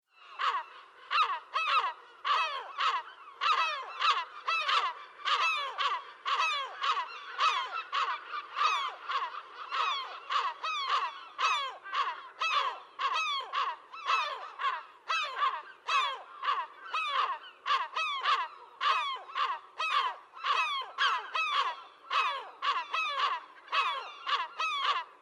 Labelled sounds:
European Herring Gull (Larus argentatus)
- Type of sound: call
- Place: Voorhaven Zeebrugge, West-Vlaanderen, Belgium
- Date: 2007-05-20 08:30